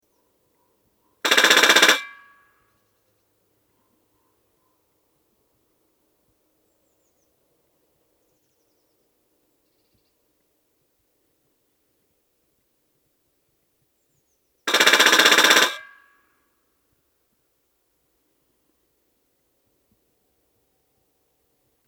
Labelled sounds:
Eurasian Three-toed Woodpecker (Picoides tridactylus)
- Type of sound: drumming
- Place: Rostvollen, Engerdal, Innlandet, Norway
- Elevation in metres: 750
- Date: 2022-03-07 07:27